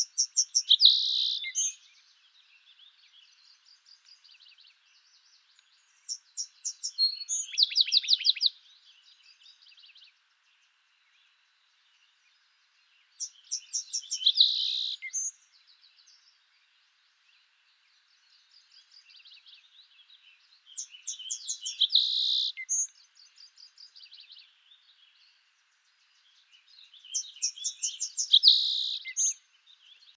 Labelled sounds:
Song Sparrow (Melospiza melodia)
- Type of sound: song